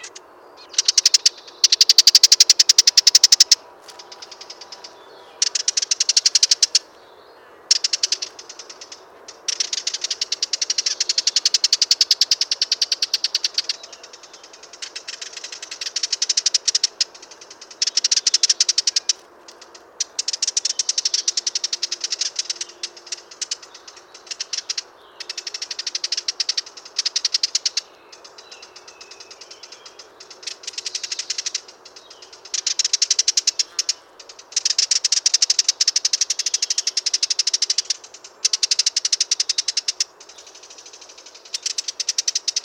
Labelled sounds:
Sardinian Warbler (Curruca melanocephala)